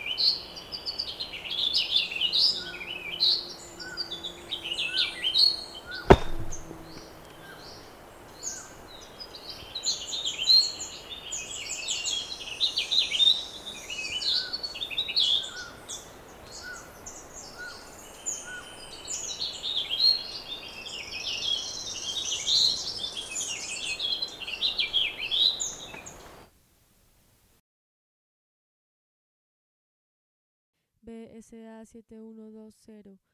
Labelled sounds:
Russet-crowned Warbler (Myiothlypis coronata)